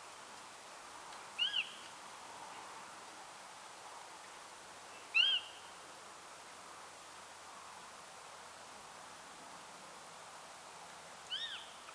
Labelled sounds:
Western Marsh Harrier (Circus aeruginosus)